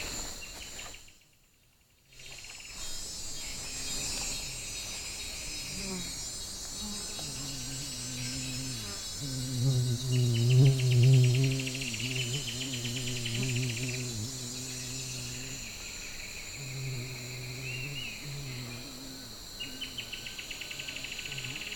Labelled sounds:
Pygmy Antwren (Myrmotherula brachyura)